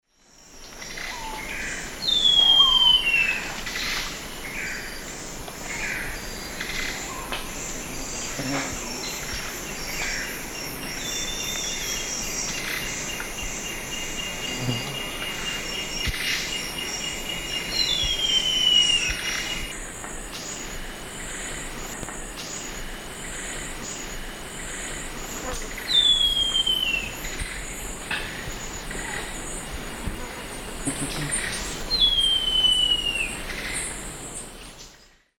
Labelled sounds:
Red-winged Wood Rail (Aramides calopterus)
- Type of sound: call
- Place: Orellana: Laguna Añangu ('Napo Wildlife Center'), s-bank Río Napo, Ecuador
- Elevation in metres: 250